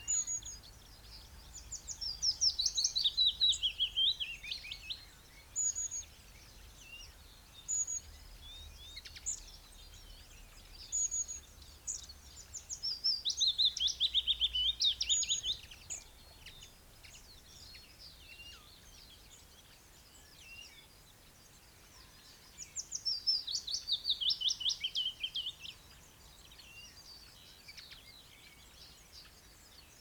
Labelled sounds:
Willow Warbler (Phylloscopus trochilus)
- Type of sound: song